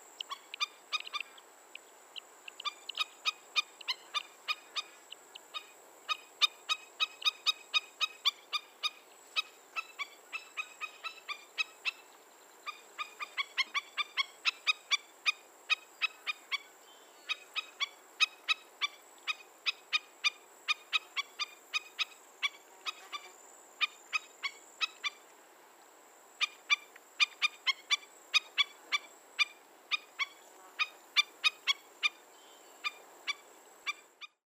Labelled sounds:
Black-necked Stilt (Himantopus mexicanus)
- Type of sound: alarm call